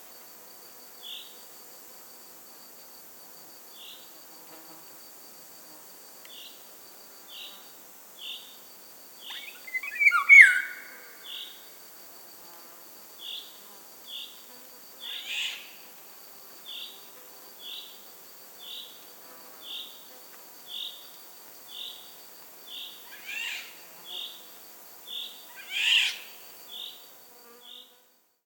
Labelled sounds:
Eurasian Golden Oriole (Oriolus oriolus)